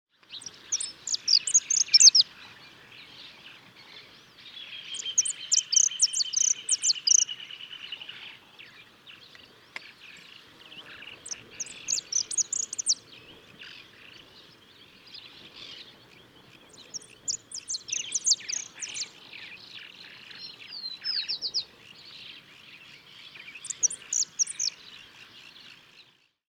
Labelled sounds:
Saffron Finch (Sicalis flaveola)
- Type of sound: song
- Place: Miramar west side, Córdoba, Argentina
- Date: 2013-10-27 16:00